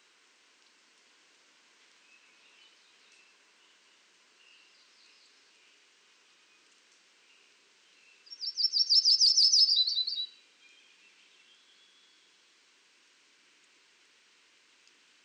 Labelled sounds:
Myrtle Warbler (Setophaga coronata)
- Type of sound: song